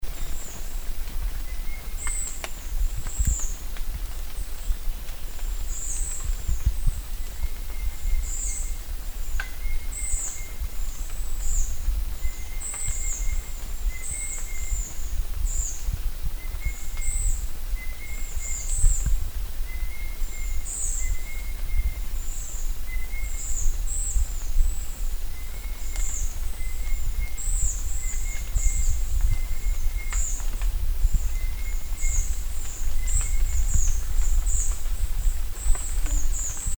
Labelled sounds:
Ashy Robin (Heteromyias albispecularis)
- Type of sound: call
- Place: Garden House, Arfak Mountains, Papua, Indonesia
- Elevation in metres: 1800
- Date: 2008-08-20
- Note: hesitant calls